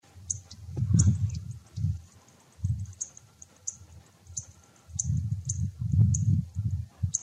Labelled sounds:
Shrike-like Tanager (Neothraupis fasciata)
- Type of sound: call
- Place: Serra do Cabral, Buenópolis, Minas Gerais, Brazil
- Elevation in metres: 1200
- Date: 2018-07-16 15:30